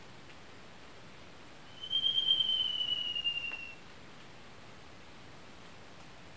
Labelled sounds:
Slaty-crowned Antpitta (Grallaricula nana)
- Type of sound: song
- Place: Alto de Ventanas, Colombia
- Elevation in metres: 2900
- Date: 2018-02-28 10:30